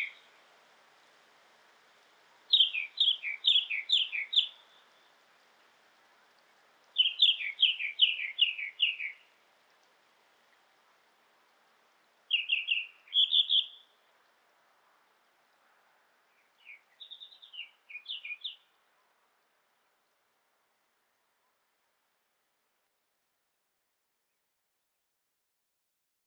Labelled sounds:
Tropical Mockingbird (Mimus gilvus)
- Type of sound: song